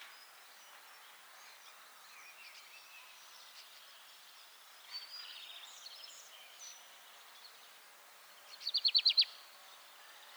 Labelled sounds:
Black Redstart (Phoenicurus ochruros)
- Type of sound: song